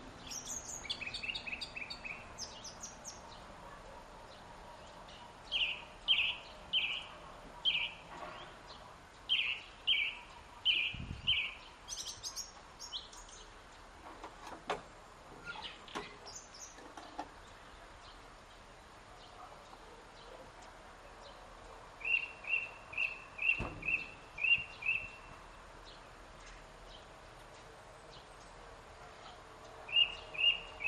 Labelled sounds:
Song Thrush (Turdus philomelos)
- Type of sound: song